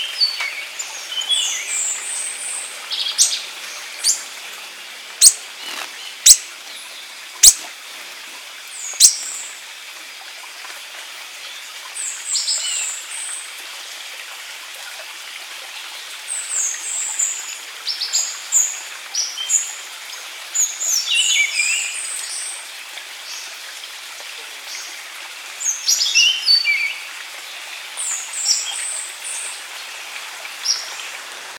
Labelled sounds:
Orange-billed Sparrow (Arremon aurantiirostris)
- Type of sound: song